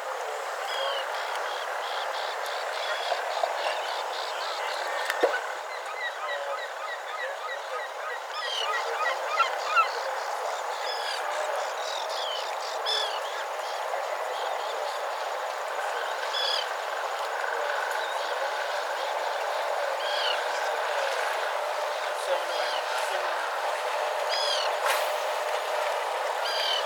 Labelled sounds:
Common Tern (Sterna hirundo)
- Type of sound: call